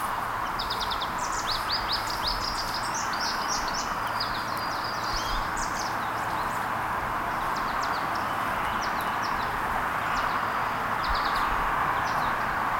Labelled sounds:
American Goldfinch (Spinus tristis)